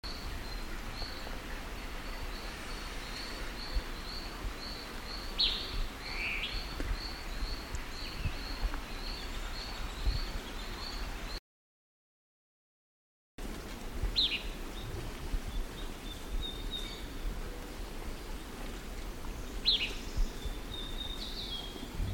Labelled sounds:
Pacific Elaenia (Myiopagis subplacens)
- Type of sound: call
- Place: Quebrada Negrahuasi, Zona Reservada Laquipampa, Ferrenafe, Lambayeque, Peru
- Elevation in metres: 590
- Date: 2006-02-13 10:37
- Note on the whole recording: 3 cuts of the same bird, original length of recording about 3 minutes